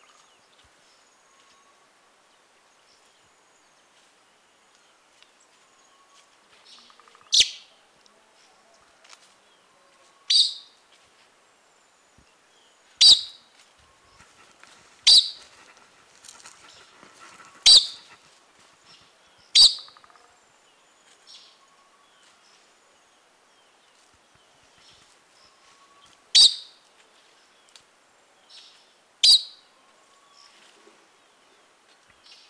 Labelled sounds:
Yellow-billed Blue Magpie (Urocissa flavirostris)
- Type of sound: call